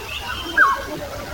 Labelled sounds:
Malabar Trogon (Harpactes fasciatus)
- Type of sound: call
- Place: Kottagudi, Idukki, Tamil Nadu, India
- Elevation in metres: 650
- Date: 2021-04-10 11:00